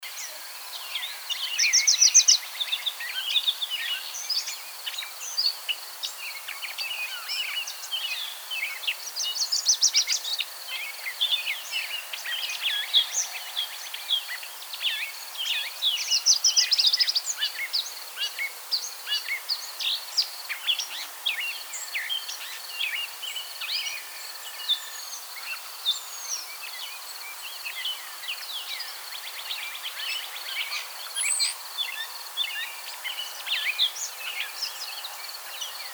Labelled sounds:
Wilson's Warbler (Cardellina pusilla)
- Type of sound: call, song
- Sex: male
- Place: Jon J Duerr Forest Preserve, Kane County, Illinois, United States
- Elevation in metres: 220
- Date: 2016-05-25 06:31
- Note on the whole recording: Singing from shrubs at eye level about twenty feet away. Includes one, two, and three-section songs, with an odd, chatter-like song at 2:51. There is a 20-second gap between songs 20 seconds in, which is followed by another gap with what sounds like random chatter before singing picks up again at 1:14